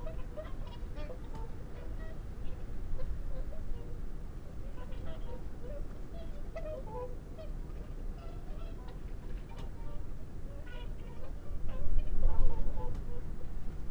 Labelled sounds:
Whooper Swan (Cygnus cygnus)